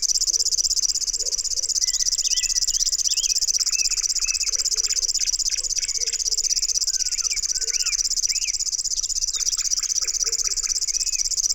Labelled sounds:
River Warbler (Locustella fluviatilis)
- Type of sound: song